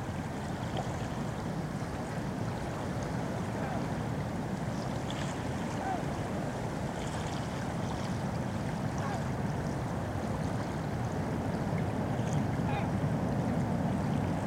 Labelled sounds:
Great Black-backed Gull (Larus marinus)